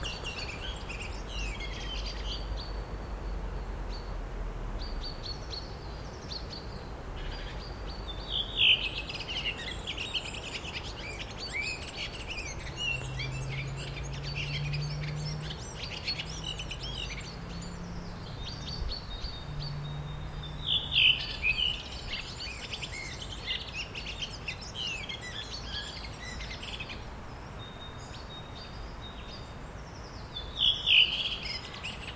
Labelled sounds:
Redwing (Turdus iliacus)
- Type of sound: song
- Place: Aviemore, Scotland, United Kingdom
- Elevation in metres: 200
- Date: 2015-04-12 10:00